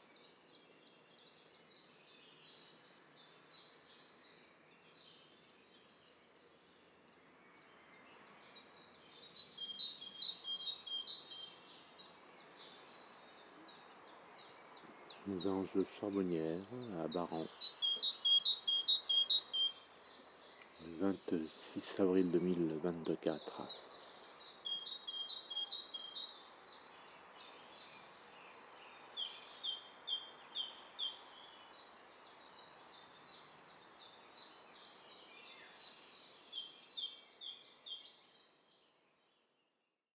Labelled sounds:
Great Tit (Parus major)
- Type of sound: song